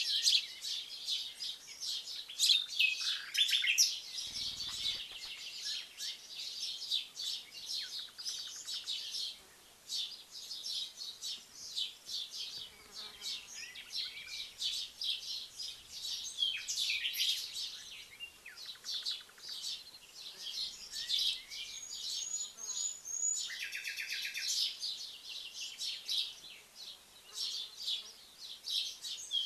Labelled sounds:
House Sparrow (Passer domesticus)